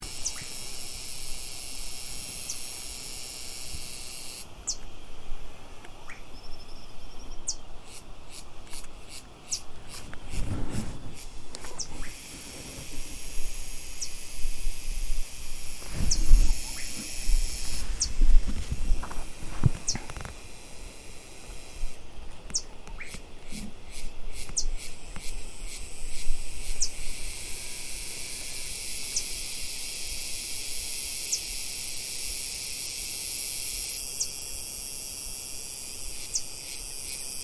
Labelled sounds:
Green Honeycreeper (Chlorophanes spiza)
- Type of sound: song
- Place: Heliconia, Antioquia, Colombia
- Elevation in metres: 1900
- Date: 2017-07-01 07:00
- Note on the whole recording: Second cut of the same male as XC457547. But in this case three minutes later